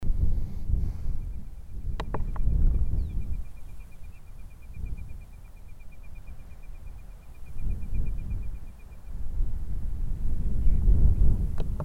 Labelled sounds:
Darwin's Nothura (Nothura darwinii)
- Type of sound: Song
- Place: Estancia La Malvina, Santa Rosa, Capital, La Pampa, Argentina
- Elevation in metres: 130
- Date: 2011-11-12 14:30
- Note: RPB. With the Daniela Acevedo collaboration. The same individual